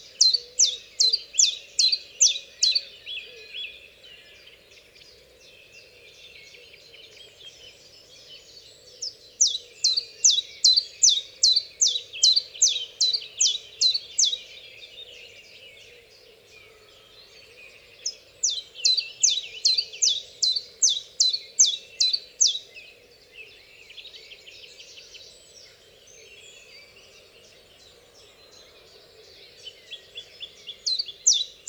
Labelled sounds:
Common Chiffchaff (Phylloscopus collybita)
- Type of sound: song